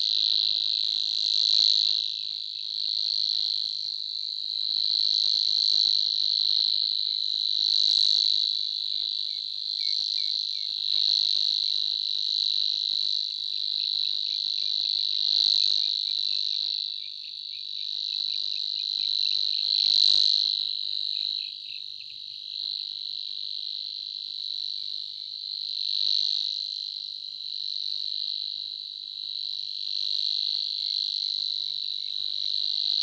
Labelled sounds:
Savi's Warbler (Locustella luscinioides)
- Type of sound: song